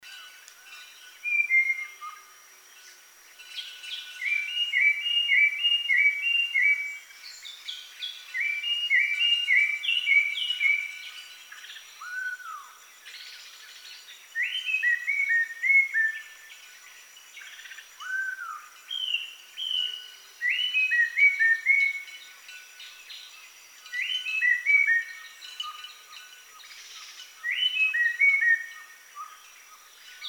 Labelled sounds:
Abyssinian Ground Thrush (Geokichla piaggiae)
- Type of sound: song
- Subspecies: kilimensis
- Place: Kirinyaga County, Kenya
- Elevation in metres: 1950
- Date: 2018-11-14 11:12